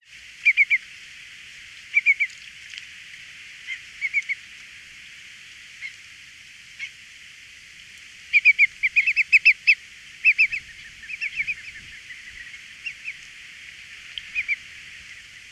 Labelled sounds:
Greater Yellowlegs (Tringa melanoleuca)
- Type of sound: call
- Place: Laguna Paraiso, Lima, Peru
- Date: 2008-07-23 12:00
- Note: ID certainty 100%. (Archiv. tape 531 side A track 69 seq. B)